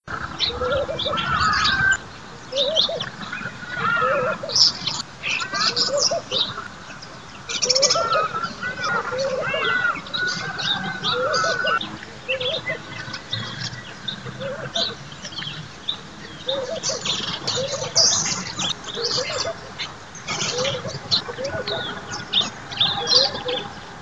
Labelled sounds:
Laughing Dove (Spilopelia senegalensis)
- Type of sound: call
- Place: Ncobo, South Africa
- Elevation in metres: 800
- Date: 2017-04-13 05:30
- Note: Afrikaans name: Rooiborsduifie